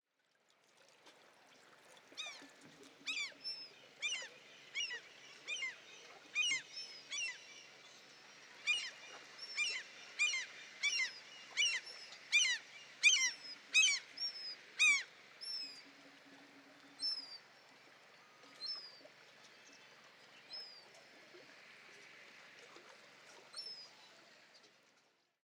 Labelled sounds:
Common Gull (Larus canus)
- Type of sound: begging call, flight call
- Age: adult, juvenile
- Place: Ödeshög Municipality, Östergötlands län, Sweden
- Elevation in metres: 90
- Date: 2023-08-05 18:09
- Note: An adult followed by a juvenile flying over the harbour